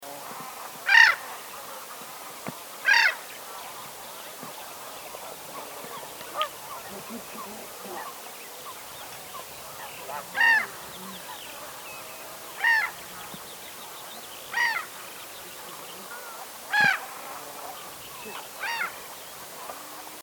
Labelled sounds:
Black-headed Gull (Chroicocephalus ridibundus)
- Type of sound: call
- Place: Orog Lake, Mongolia
- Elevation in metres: 1200
- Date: 2017-05-29 09:59